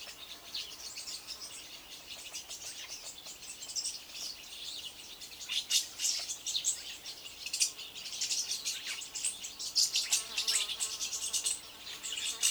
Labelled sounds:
Rosy Starling (Pastor roseus)